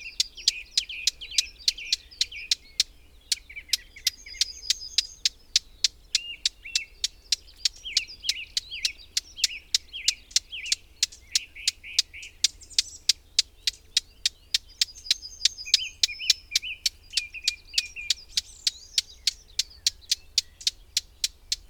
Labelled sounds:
Lesser Whitethroat (Curruca curruca)
- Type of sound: call